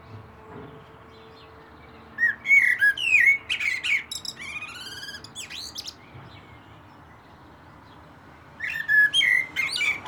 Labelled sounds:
Common Blackbird (Turdus merula)
- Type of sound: song